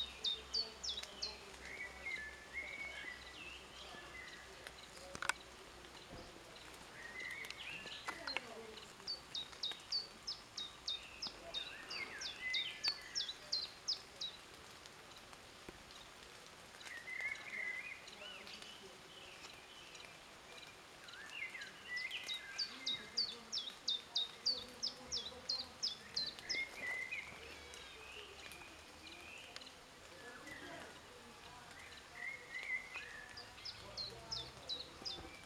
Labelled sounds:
Common Chiffchaff (Phylloscopus collybita)
- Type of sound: song